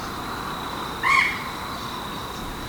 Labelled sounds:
Common Moorhen (Gallinula chloropus)
- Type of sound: call
- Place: Santiago (near Tavira), Tavira, Faro, Portugal
- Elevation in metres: 10
- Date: 2019-03-18 18:54